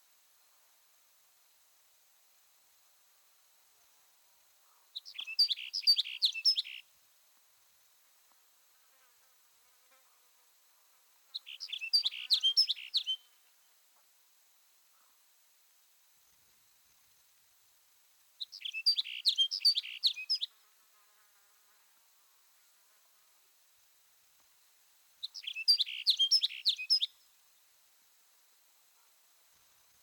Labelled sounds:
Bell's Sparrow (Artemisiospiza belli)
- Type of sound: song